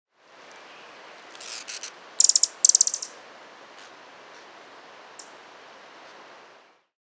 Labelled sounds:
Violet Sabrewing (Campylopterus hemileucurus)
- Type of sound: call
- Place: Cabañas los Quetzales, Panama
- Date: 2015-03-02 15:00